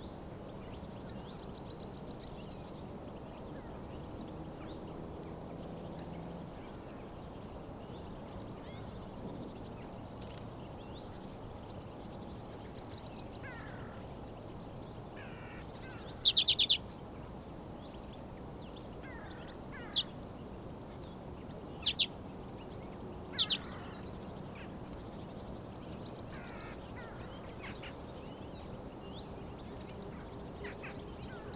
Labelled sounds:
Common Redpoll (Acanthis flammea)
- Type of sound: call